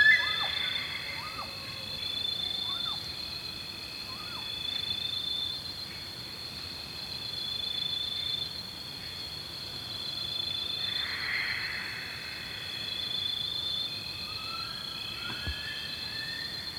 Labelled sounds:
Band-tailed Guan (Penelope argyrotis)
- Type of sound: song